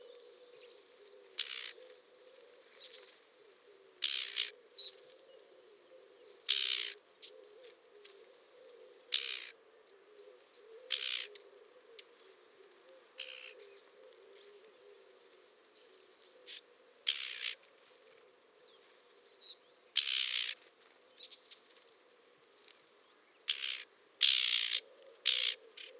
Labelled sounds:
Eurasian Reed Warbler (Acrocephalus scirpaceus)